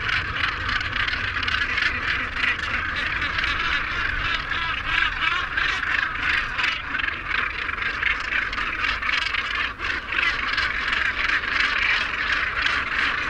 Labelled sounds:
Northern Gannet (Morus bassanus)